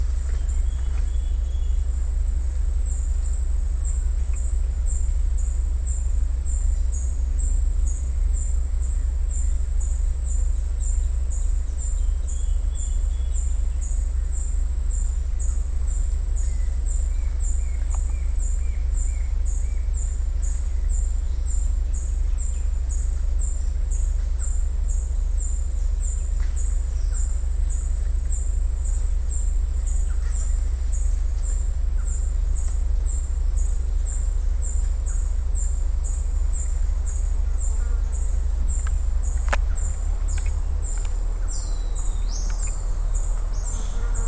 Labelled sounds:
Long-tailed Hermit (Phaethornis superciliosus)
- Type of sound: song
- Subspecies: muelleri
- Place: Barcarena, Barcarena, Pará, Brazil
- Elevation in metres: 40
- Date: 2015-06-15 12:00
- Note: in primary forest